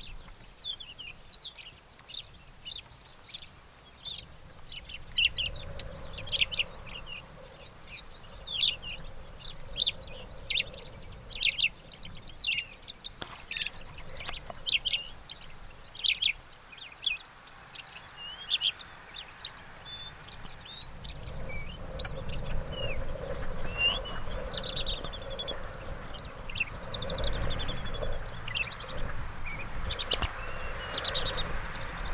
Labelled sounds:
Melodious Lark (Mirafra cheniana)